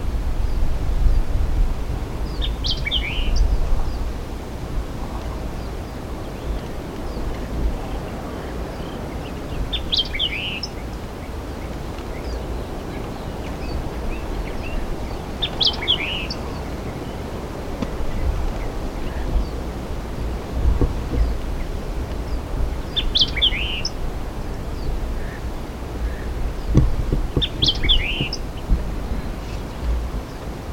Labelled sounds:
White-eyed Vireo (Vireo griseus)
- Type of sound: song